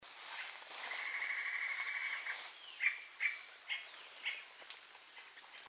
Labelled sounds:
Andean Flicker (Colaptes rupicola)
- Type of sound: call, song
- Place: Above Leimebamba, Amazonas dept., Peru
- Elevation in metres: 3200
- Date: 2013-06-15 06:30
- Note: Distant rattle and single-note calls from unseen individual in temperate cloudforest with some large clearings